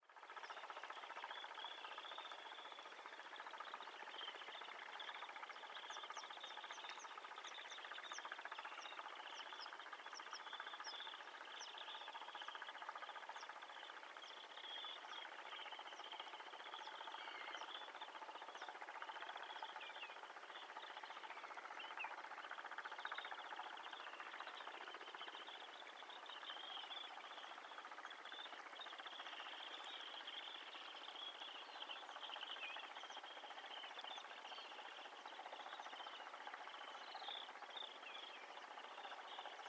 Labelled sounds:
Eastern Yellow Wagtail (Motacilla tschutschensis)
- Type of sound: flight call
- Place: Krong Kampot, Tuek Chhou, Kampot Province, Cambodia
- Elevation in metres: 0
- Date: 2023-02-04 17:30